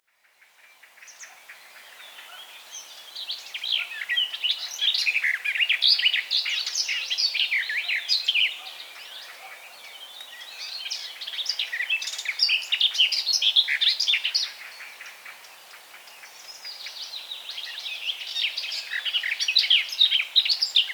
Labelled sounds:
Garden Warbler (Sylvia borin)
- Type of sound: song
- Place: Polanica-Zdrój, kłodzki, Województwo dolnośląskie, Poland
- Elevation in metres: 380
- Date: 2019-05-05 06:06